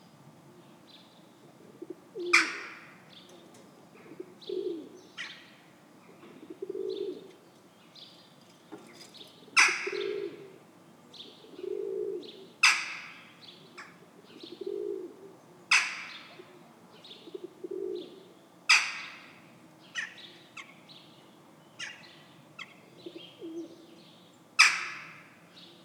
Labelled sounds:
Western Jackdaw (Coloeus monedula)
- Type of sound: call